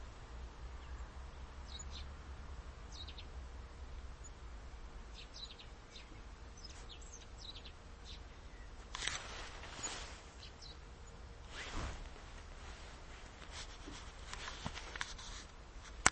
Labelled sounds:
Eurasian Tree Sparrow (Passer montanus)
- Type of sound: call, song
- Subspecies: montanus
- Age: adult
- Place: Gmina Kęty (near Kęty), Powiat oświęcimski, Małopolskie, Poland
- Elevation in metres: 280
- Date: 2021-03-23 14:56